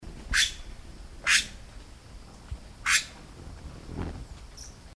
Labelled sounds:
Red-rumped Cacique (Cacicus haemorrhous)
- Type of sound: call
- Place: Parque Nacional Itatiaia (Hotel Simon), Rio de Janeiro, Brazil
- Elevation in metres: 1080
- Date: 2004-02-25